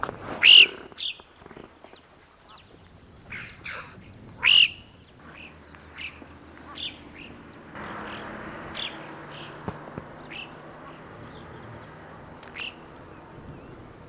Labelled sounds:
Alpine Chough (Pyrrhocorax graculus)
- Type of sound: flight call
- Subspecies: graculus
- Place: Oukaimeden, Al Haouz, Marrakesh-Safi, Morocco
- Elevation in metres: 2600
- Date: 2022-03-04 09:30